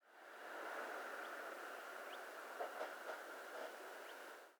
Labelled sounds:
Spotted Crake (Porzana porzana)
- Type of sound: flight call, nocturnal flight call
- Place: Tychy Hetmańska (near Tychy), Tychy, śląskie, Poland
- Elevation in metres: 260
- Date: 2021-06-22 22:37